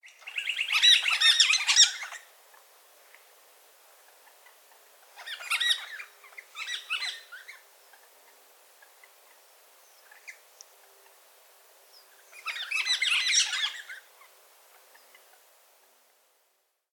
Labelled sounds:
Australian Ringneck (Barnardius zonarius)
- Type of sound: call
- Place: Flinders Ranges National Park (near Blinman), South Australia, Australia
- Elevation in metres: 360
- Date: 2013-07-11 09:15
- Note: Background of first vocalisation: probably Yellow-throated Miner (or White-browed Babbler?)